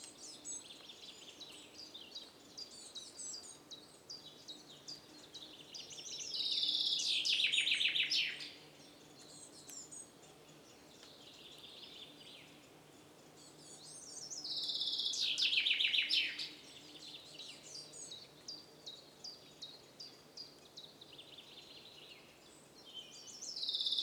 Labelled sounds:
Common Chaffinch (Fringilla coelebs)
- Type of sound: song